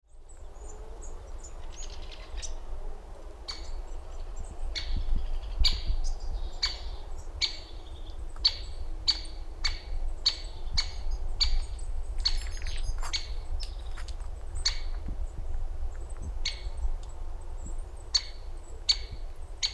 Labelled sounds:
Great Spotted Woodpecker (Dendrocopos major)
- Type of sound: call, drumming
- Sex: female, male
- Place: Gmina Lipowiec Kościelny, mławski, mazowieckie, Poland
- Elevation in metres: 150
- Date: 2017-01-23 11:30
- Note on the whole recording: Recordings (XC351729, XC351730, XC351731, XC352238, XC352369, XC352430, XC352433,XC352434, XC352436, XC352438, XC352439, XC354837, XC354838, XC354839, XC354840, XC354841, XC354842, XC354843) made in the winter territory of Great Spotted Woodpecker pair. Centre of the territory is a group of eight poplars in a coniferous forest (pine and larch) with addition of birches and willows. In poplars two hollows can be found. One male and two-three femals are observed in the territory. One of the females is a territorial female, she is accepted by the male (drumming and defending territory together). In a larch forest two females and one feeding male being observed. 0:03.0 – Female’s call (probably territorial). Since 1:10.6 – other female drums on a dry larch trunk. 1:14.0 and 1:38.8 – the male answers with a quiet drumming on a living larch trunk, which he feeds on. Then the pair flies away into the territory and since 1:57.4 drumming on poplar can be heard in the background